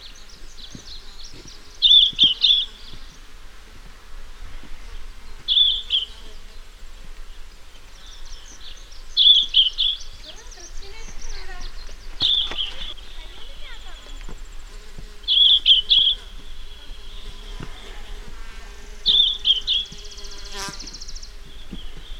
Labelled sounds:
Himalayan Bluetail (Tarsiger rufilatus)
- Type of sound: song